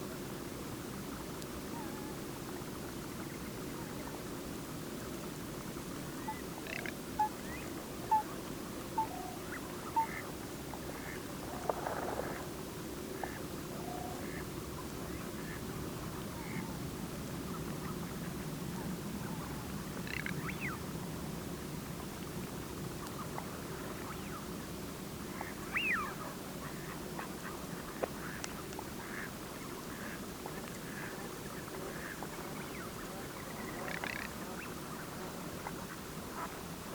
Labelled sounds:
Garganey (Spatula querquedula)
- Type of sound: call